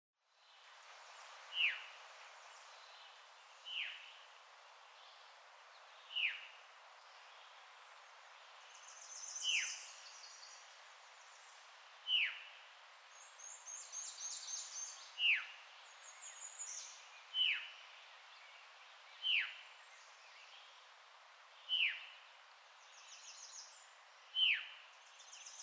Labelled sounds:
Veery (Catharus fuscescens)
- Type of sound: call
- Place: Oxbow NWR, Massachusetts, United States
- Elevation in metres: 70
- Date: 2012-05-16 18:41